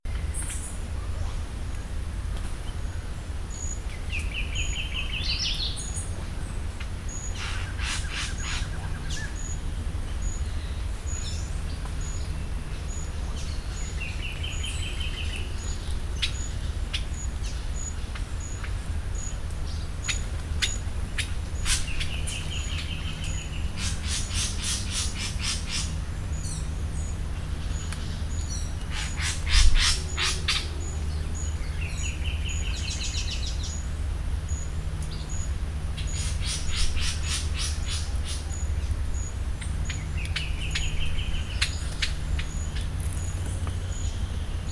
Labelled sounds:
Red-throated Ant Tanager (Habia fuscicauda)
- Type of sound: call
- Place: Pipeline Road, Soberania National Park, Panama
- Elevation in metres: 50
- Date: 2017-03-21 07:41
- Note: The pair was foraging in low vegetation about 5 m to my right. The male flew past me, going left, chipping as he went (0:20). The female called a few times (0:24, 0:29), the male responded (0:35), then the female caught up to him, chipping as she went (0:39)